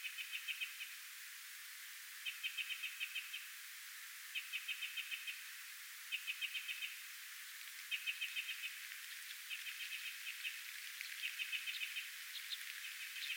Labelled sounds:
Red Crossbill (Loxia curvirostra)
- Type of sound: call